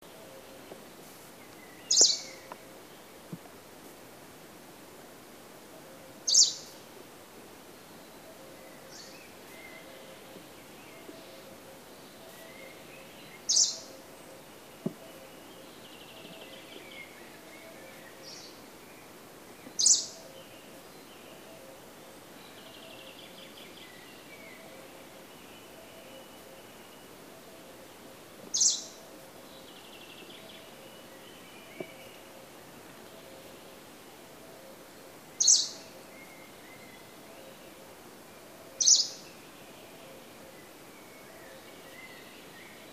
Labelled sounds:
Green Warbler (Phylloscopus nitidus)
- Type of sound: call
- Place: Borjomi Natonial Park, Georgia
- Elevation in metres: 1700
- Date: 2013-05-10 07:00